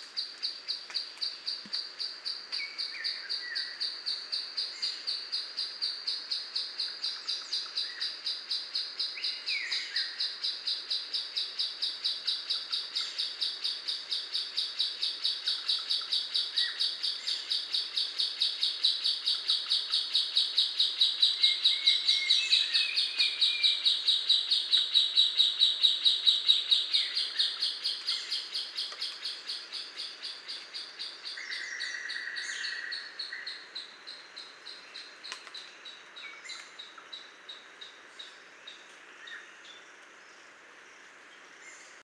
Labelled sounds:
Plain-winged Woodcreeper (Dendrocincla turdina)
- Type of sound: song